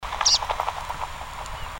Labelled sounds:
New Zealand Pipit (Anthus novaeseelandiae)
- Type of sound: call
- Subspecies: aucklandicus
- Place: Enderby Island, New Zealand
- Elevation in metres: 25
- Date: 2000-11-26
- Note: sound taken off a video. This seems to be a very distinctive subspecies